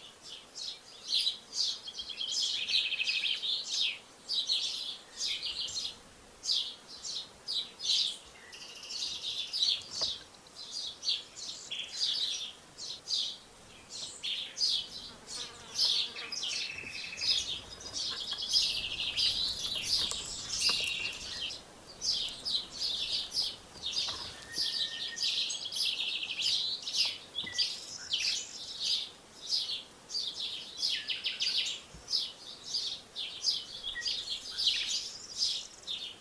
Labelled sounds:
House Sparrow (Passer domesticus)